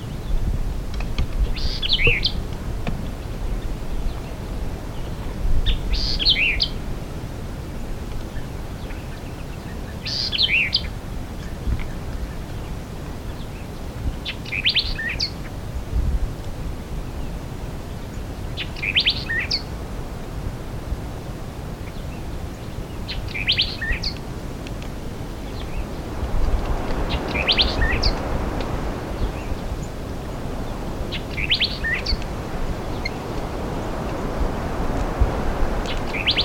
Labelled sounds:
White-eyed Vireo (Vireo griseus)
- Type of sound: song